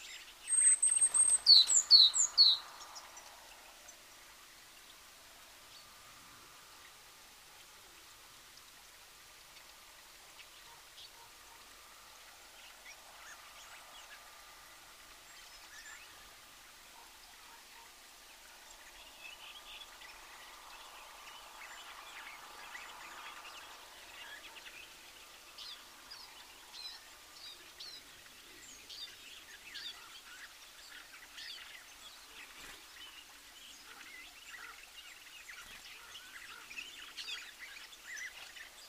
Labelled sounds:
Redwing (Turdus iliacus)